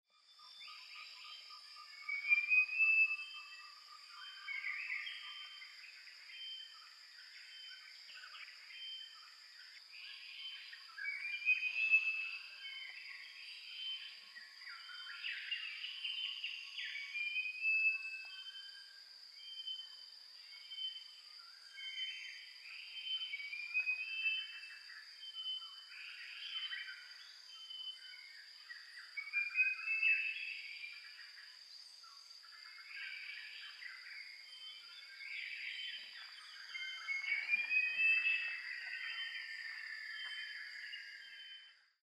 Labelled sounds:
Scaly-breasted Illadopsis (Illadopsis albipectus)
- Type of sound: song
- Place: The Neck, Bwindi NP, Kinkiizi, Kanungu, Western Region, Uganda
- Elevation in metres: 1500
- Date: 2015-02-28 15:40